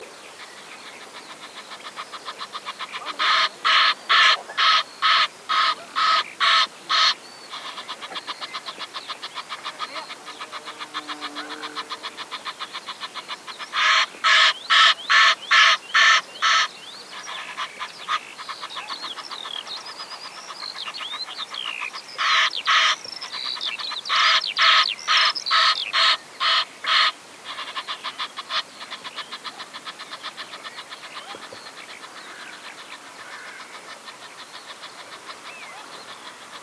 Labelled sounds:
Egyptian Goose (Alopochen aegyptiaca)
- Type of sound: call, song
- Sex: male
- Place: Saalekreis (near Schkopau), Sachsen-Anhalt, Germany
- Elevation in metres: 80
- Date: 2016-04-03 17:00
- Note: calls given by a male with female nearby